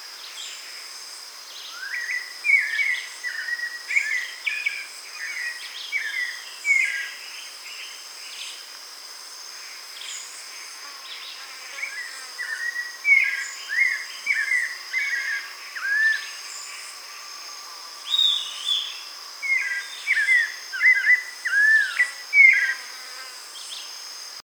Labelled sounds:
White-necked Thrush (Turdus albicollis)
- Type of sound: song